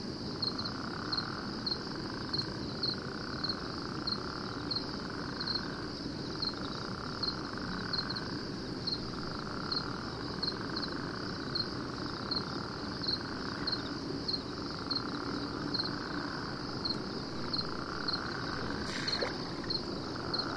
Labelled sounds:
Lichtenstein's Sandgrouse (Pterocles lichtensteinii)